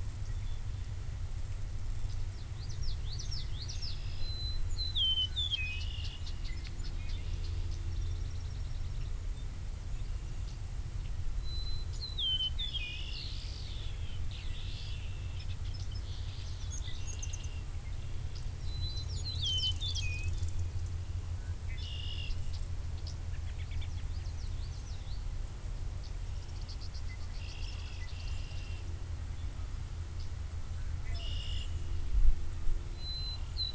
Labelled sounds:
Eastern Meadowlark (Sturnella magna)
- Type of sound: song